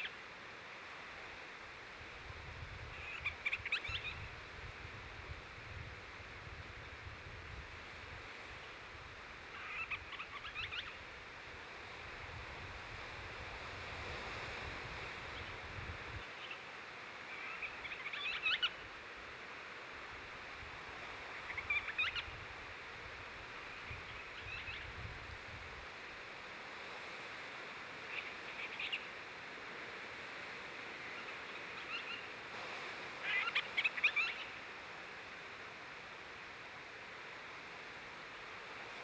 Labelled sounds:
Band-rumped Storm Petrel (Hydrobates castro)
- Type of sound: song